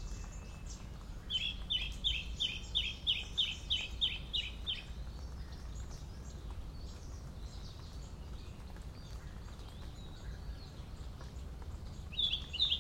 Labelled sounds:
Zappey's Flycatcher (Cyanoptila cumatilis)
- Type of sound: song